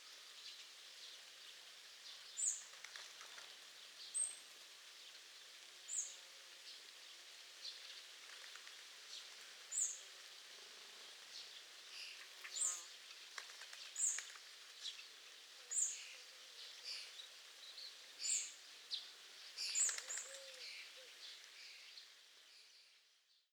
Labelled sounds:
Hawfinch (Coccothraustes coccothraustes)
- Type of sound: call